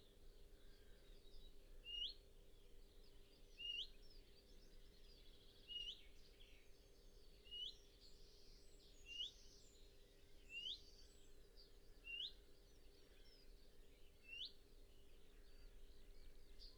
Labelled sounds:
Willow Warbler (Phylloscopus trochilus)